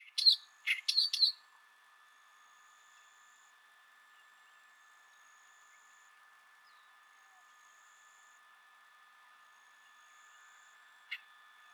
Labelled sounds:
Clamorous Reed Warbler (Acrocephalus stentoreus)
- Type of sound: subsong
- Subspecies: brunnescens
- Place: Nurek, Faizobod, Khatlon Province, Tajikistan
- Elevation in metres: 650
- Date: 2022-06-20 14:30